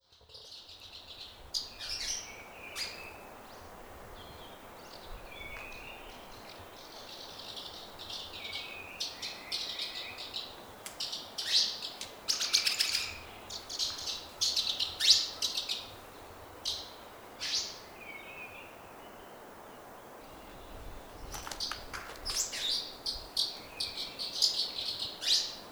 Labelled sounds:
Eurasian Crag Martin (Ptyonoprogne rupestris)
- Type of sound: call
- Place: Macchia da Sole, TE, Italy
- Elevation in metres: 850
- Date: 2019-04-21 10:30
- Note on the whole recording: Three pairs flying in and out from a tunnel with arcades